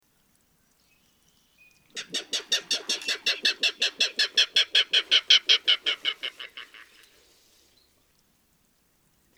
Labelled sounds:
Clapper Rail (Rallus crepitans)
- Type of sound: call
- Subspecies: scottii
- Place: Werner-Boyce Salt Springs State Park, Pasco Co., Florida, United States
- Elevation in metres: 1
- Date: 2012-05-22 19:00